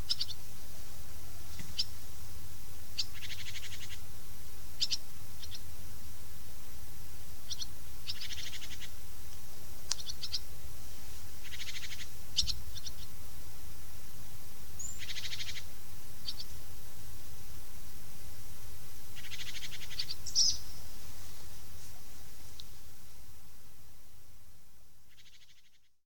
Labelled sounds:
Barn Swallow (Hirundo rustica)